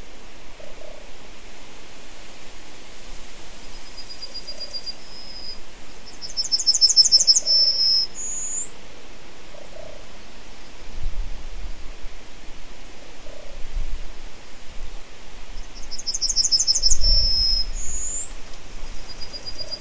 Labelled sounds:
Yellowhammer (Emberiza citrinella)
- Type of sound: song